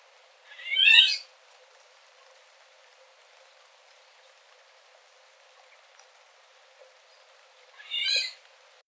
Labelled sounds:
Eurasian Golden Oriole (Oriolus oriolus)
- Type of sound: call
- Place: Brandenburg (near Zehdenick), Brandenburg, Germany
- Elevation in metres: 50
- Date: 2017-07-22 15:30